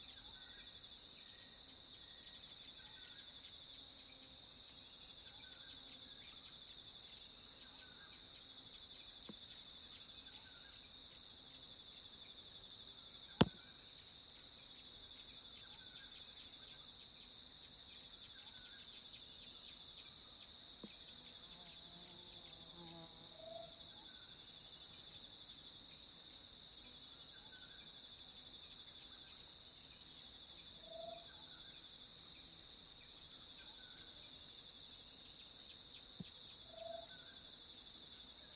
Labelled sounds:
Speckled Mousebird (Colius striatus)
- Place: Bakoumba, Lekoko, Haut-Ogooue, Gabon
- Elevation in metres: 650
- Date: 2021-11-10 10:30